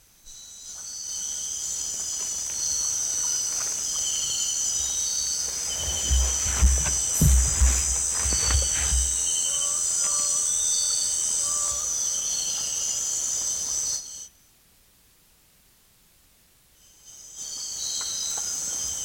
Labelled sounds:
Slaty-backed Forest Falcon (Micrastur mirandollei)
- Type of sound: song
- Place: Reserva Biológica El Zafire, Leticia, Amazonas, Colombia
- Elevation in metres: 150
- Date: 2007-12-07